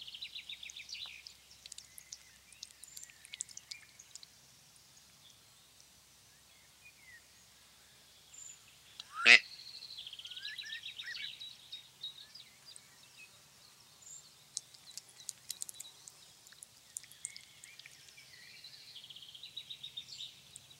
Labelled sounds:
Gadwall (Mareca strepera)
- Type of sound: call